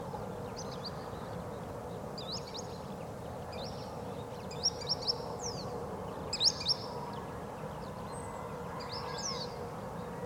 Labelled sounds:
Green Sandpiper (Tringa ochropus)
- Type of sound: flight call
- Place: Genêts, Manche, Normandie, France
- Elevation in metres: 10
- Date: 2021-12-02 08:30